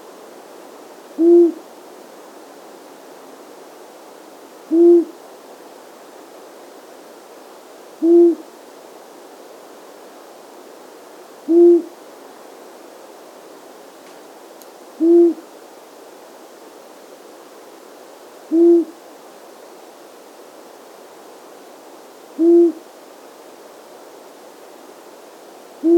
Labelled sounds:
Long-eared Owl (Asio otus)
- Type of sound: song